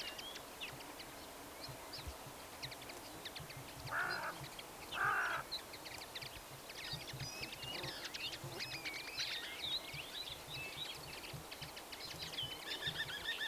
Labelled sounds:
Common Linnet (Linaria cannabina)
- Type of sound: song